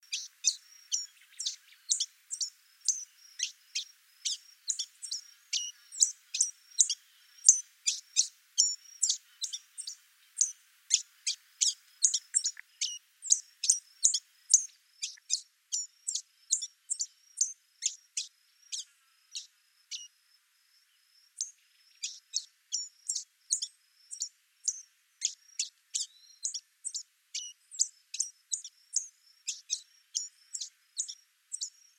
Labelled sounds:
Vervain Hummingbird (Mellisuga minima)
- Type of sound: song
- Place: Rabo de Gato, Independencia, Dominican Republic
- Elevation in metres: 400
- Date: 2016-03-16 09:30